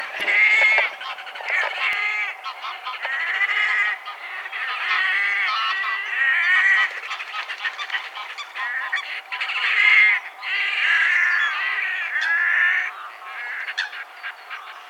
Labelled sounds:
Red-necked Grebe (Podiceps grisegena)
- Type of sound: call, song
- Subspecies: grisegena
- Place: Karower Teiche, Berlin, Germany
- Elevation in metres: 50
- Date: 2017-03-12 09:00